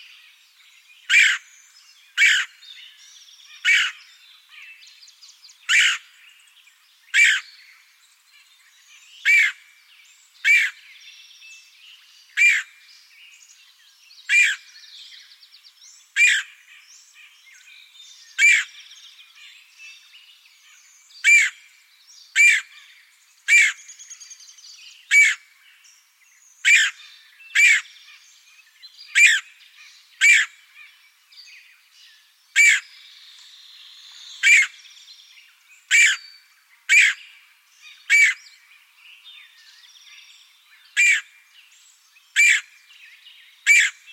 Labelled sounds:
Red-headed Woodpecker (Melanerpes erythrocephalus)
- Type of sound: call